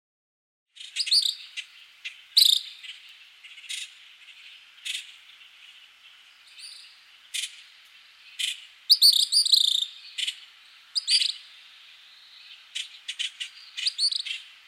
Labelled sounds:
Grey Kingbird (Tyrannus dominicensis)
- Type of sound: call
- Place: Tavernier Towne II Shopping Center, Monroe County, Florida, United States
- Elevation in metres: 0
- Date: 2014-07-06 06:54
- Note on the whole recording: three on wire, includes presumed juvenile peeps, flight at 1:40 and 2:04, one remained in grocery store parking lot